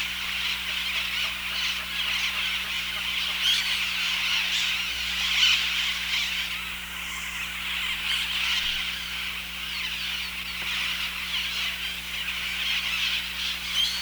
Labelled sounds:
Blue-crowned Parakeet (Thectocercus acuticaudatus)
- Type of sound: flight call